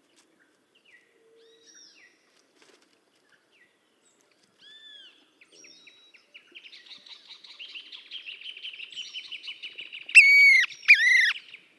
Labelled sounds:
Narrow-billed Woodcreeper (Lepidocolaptes angustirostris)
- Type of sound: call